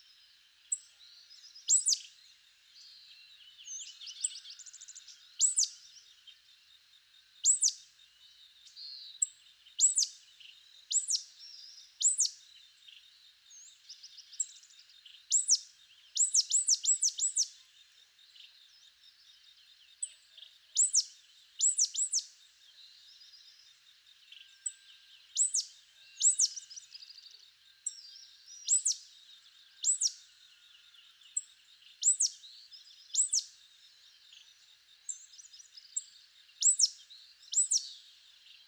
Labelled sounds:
Bridled Sparrow (Peucaea mystacalis)
- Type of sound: song